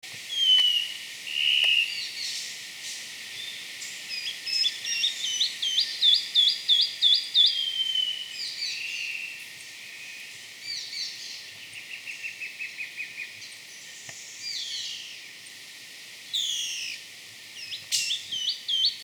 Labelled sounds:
Black-spotted Bare-eye (Phlegopsis nigromaculata)
- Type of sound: song
- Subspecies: paraensis
- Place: Cidelândia, Maranhão, Brazil
- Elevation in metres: 170
- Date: 2019-02-21 05:30
- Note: FCF 2639